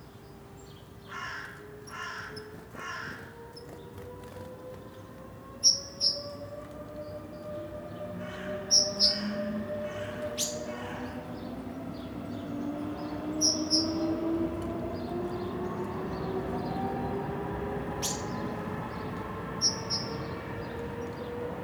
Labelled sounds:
Great Tit (Parus major)
- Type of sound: call